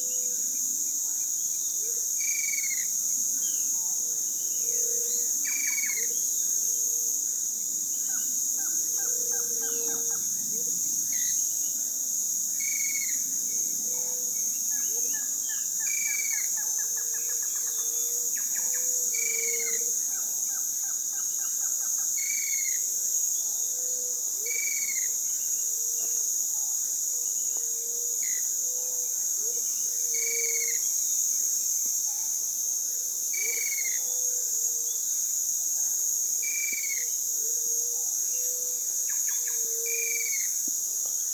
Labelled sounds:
White-bellied Pygmy Tyrant (Myiornis albiventris)
- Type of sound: song